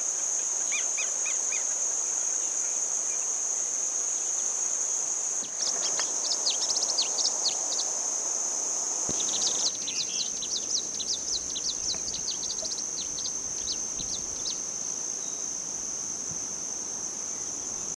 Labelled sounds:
Long-tailed Reed Finch (Donacospiza albifrons)
- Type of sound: song